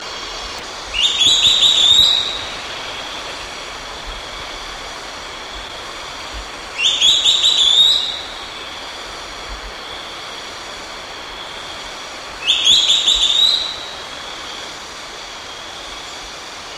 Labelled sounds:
Piping Crow (Corvus typicus)
- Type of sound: call
- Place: Sulawesi, Indonesia
- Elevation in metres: 850
- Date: 2000-04-08
- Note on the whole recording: Previously published on AVoCet as AV4996. Certainty: 100%. ID determined by: not specifically indicated; recordist normally sees birds recorded and indicates if any question; distinctive. GPS: Xeno-canto. Habitat: pretty close to primary forest. could be song